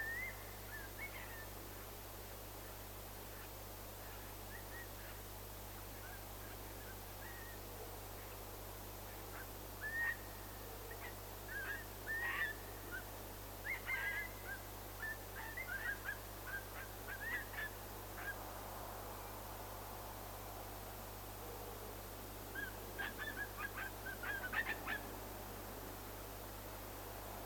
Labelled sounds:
Eurasian Curlew (Numenius arquata)
- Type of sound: nocturnal flight call